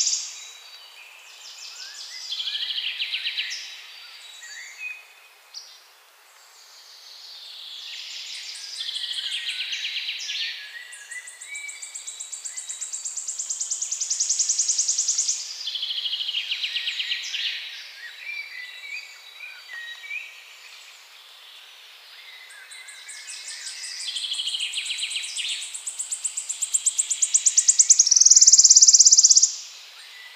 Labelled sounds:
Wood Warbler (Phylloscopus sibilatrix)
- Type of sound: song